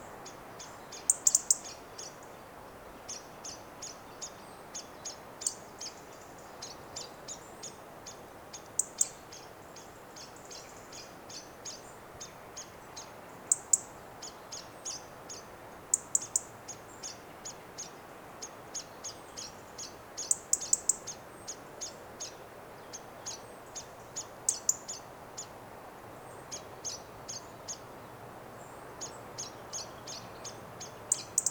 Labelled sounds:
European Robin (Erithacus rubecula)
- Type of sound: call
- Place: Forêt de Rafraf, Rafraf, Ras Jebel, Gouvernorat de Bizerte, Tunisia
- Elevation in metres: 40
- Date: 2015-11-11 17:30
- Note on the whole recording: Winter visitor